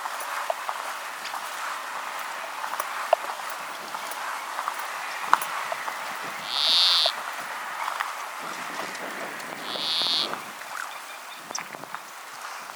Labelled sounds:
Peruvian Plantcutter (Phytotoma raimondii)
- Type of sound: song?